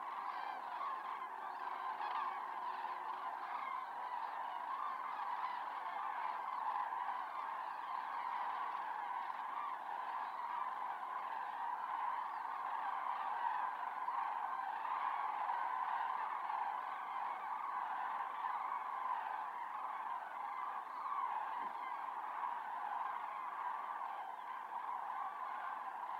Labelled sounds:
Common Crane (Grus grus)